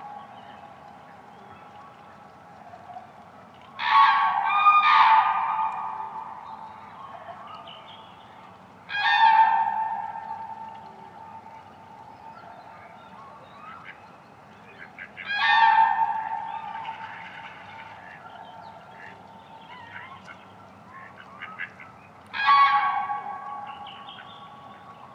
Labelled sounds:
Common Crane (Grus grus)
- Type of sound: song